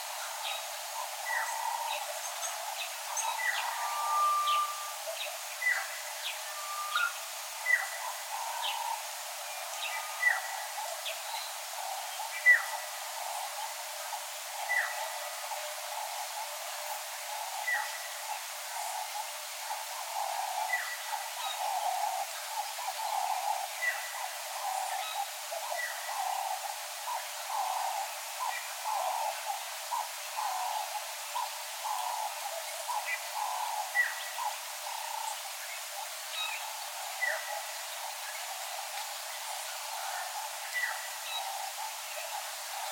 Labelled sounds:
Grey-headed Bushshrike (Malaconotus blanchoti)
- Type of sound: call